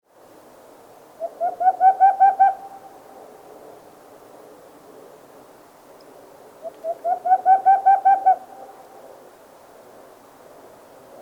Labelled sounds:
Boreal Owl (Aegolius funereus)
- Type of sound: song
- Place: Trois-Ponts, Liège, Wallonie, Belgium
- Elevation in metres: 600
- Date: 2017-03-23 23:00
- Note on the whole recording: natural vocalisation, no playback used, singing from top of pine tree within high density young pine plantation; background noise from wind and overflying airplanes